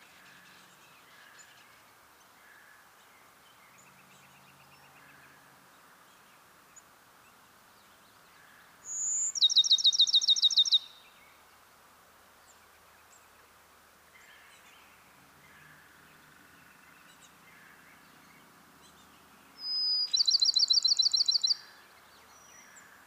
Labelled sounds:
Bachman's Sparrow (Peucaea aestivalis)
- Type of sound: song